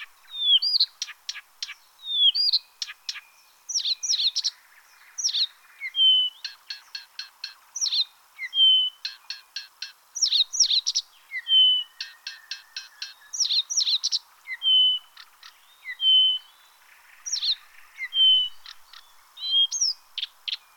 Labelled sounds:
Blyth's Reed Warbler (Acrocephalus dumetorum)